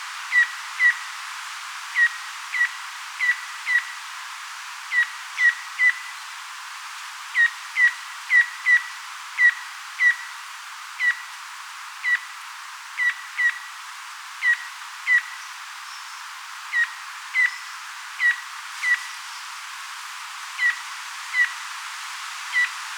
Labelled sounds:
Green-backed Camaroptera (Camaroptera brachyura)
- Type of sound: call